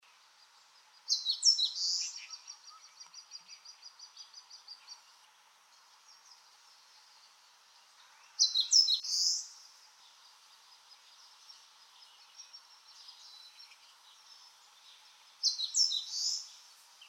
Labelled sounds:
Eastern Crowned Warbler (Phylloscopus coronatus)
- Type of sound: song
- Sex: male
- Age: adult
- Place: 茅家埠, Hang Zhou Shi, Zhe Jiang Sheng, China
- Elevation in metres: 10
- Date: 2014-05-23 6:23